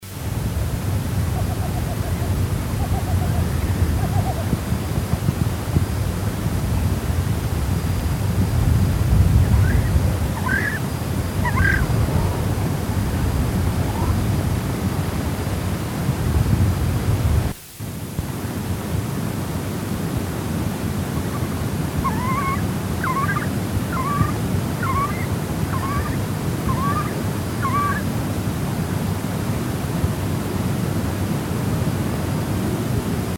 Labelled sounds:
Giant Coot (Fulica gigantea)
- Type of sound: call
- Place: Ancash: Laguna Conococha, Peru
- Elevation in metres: 4020
- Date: 1987-02-22
- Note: Tape ref. 1B 258-263, 324-344